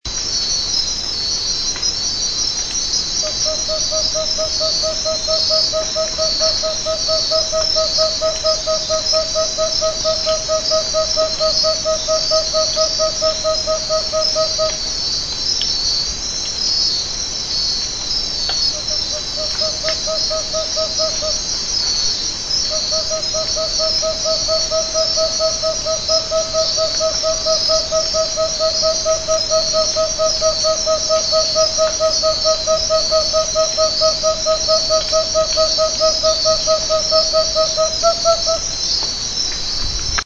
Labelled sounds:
Tawny-bellied Screech Owl (Megascops watsonii)
- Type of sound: song
- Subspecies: usta
- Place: Estação de Pesquisa do Canguçu - Pium - Tocantins State, Brazil
- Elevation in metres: 170
- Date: 2010-07-07